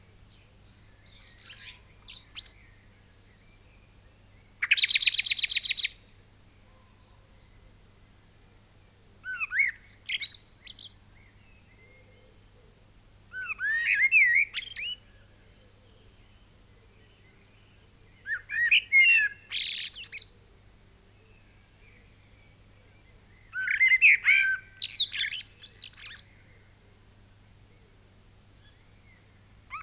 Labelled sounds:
Common Blackbird (Turdus merula)
- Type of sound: alarm call, song
- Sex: male
- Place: Ryedale District (near Helperthorpe), North Yorkshire, England, United Kingdom
- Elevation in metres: 80
- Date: 2015-04-07 05:20
- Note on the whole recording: Blackbird song ... not filtered ... open lavalier mics clipped to guttering